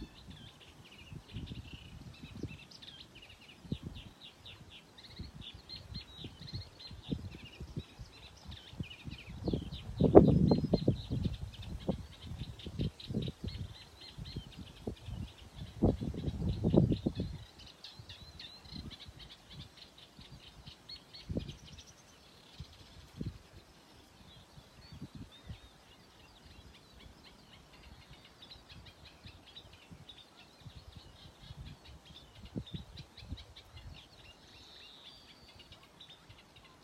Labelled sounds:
Eurasian Reed Warbler (Acrocephalus scirpaceus)
- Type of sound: song